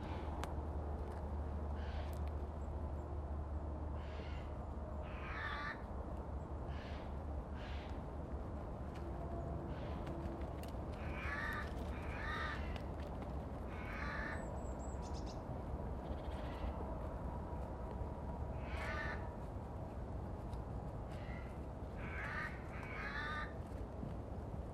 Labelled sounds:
Eurasian Jay (Garrulus glandarius)
- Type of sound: duet
- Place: Mykolaiv, Mykolaivs'kyi district, L'vivs'ka oblast, Ukraine
- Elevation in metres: 280
- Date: 2023-03-07 13:30